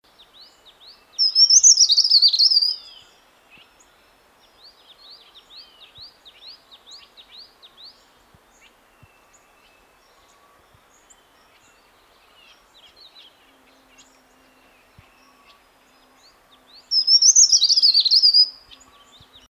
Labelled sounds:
Scaly-breasted Cupwing (Pnoepyga albiventer)
- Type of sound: song
- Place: Singhalila NP, Darjeeling, India
- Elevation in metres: 3000
- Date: 2009-05-04